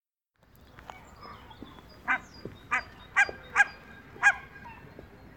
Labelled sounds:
Barnacle Goose (Branta leucopsis)
- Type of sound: call
- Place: Le Grand Jard (near Châlons-en-Champagne), Marne, Grand Est, France
- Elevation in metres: 80
- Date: 2019-02-27 13:00